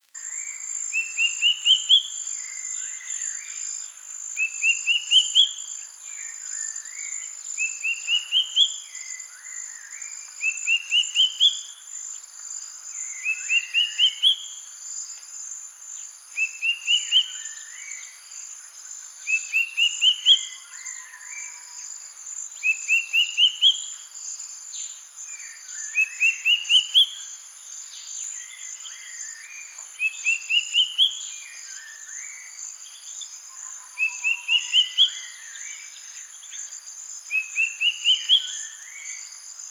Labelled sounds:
Square-tailed Drongo-Cuckoo (Surniculus lugubris)
- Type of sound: song
- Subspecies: brachyurus
- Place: Taman Negara National Park, Malaysia
- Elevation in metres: 110
- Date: 1988-02-21 09:00